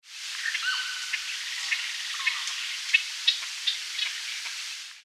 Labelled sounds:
Ticking Doradito (Pseudocolopteryx citreola)
- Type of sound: second song?
- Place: Rio Carapari, Tartagal, Salta, Argentina
- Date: 2005-09-10